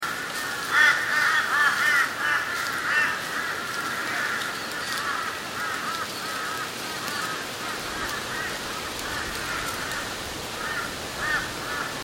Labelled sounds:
Torresian Crow (Corvus orru)
- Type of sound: leaves blown by a breeze
- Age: adult
- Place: Yarraden, Cook Shire, Queensland, Australia
- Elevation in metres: 30
- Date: 2022-09-26 15:30
- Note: A flock of birds calling together